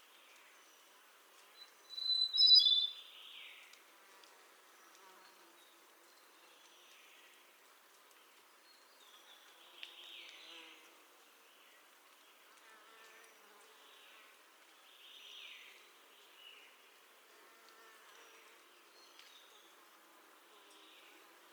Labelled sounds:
White-tailed Robin (Myiomela leucura)
- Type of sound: song